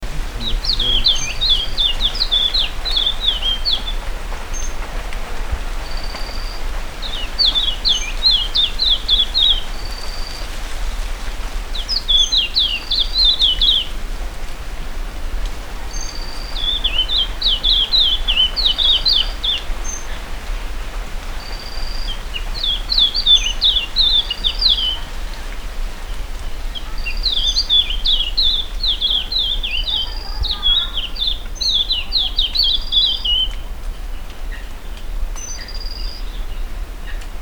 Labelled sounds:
Malagasy White-eye (Zosterops maderaspatanus)
- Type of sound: song
- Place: Ampangorinana, Nosy-Be, Antsiranana Province, Madagascar
- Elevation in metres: 300
- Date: 2020-12-08 10:40